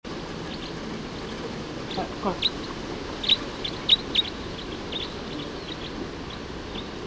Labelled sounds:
Red Crossbill (Loxia curvirostra)
- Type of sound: flight call
- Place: Horns Båtvarv, Sweden
- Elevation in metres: 0
- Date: 2023-10-16 11:42